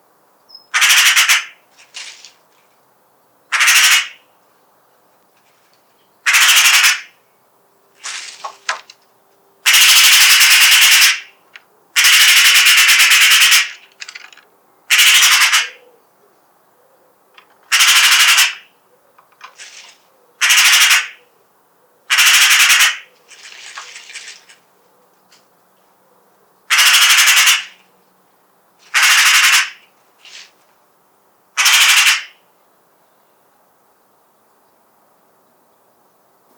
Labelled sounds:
Eurasian Magpie (Pica pica)
- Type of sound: alarm call